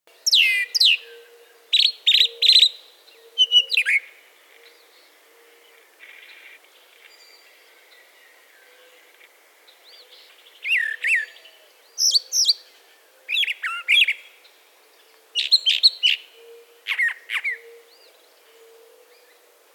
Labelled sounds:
Brown Thrasher (Toxostoma rufum)
- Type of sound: song
- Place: Two Buttes SWA, Baca County, Colorado, United States
- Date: 2007-04-30 07:45